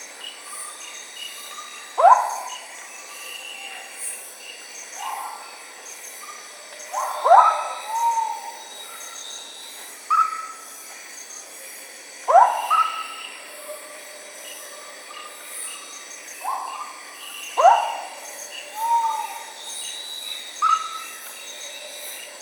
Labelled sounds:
Sunda Scops Owl (Otus lempiji)
- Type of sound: song